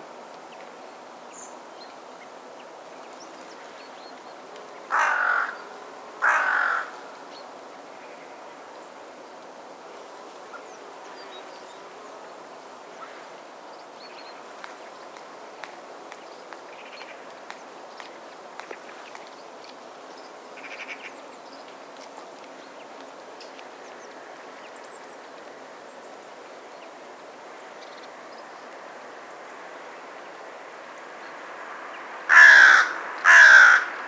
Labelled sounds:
Carrion Crow (Corvus corone)
- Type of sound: alarm call